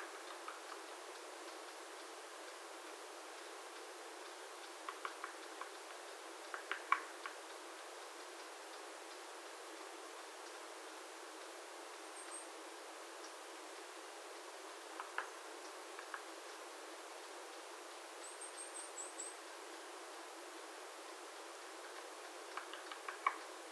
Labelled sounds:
Great Spotted Woodpecker (Dendrocopos major)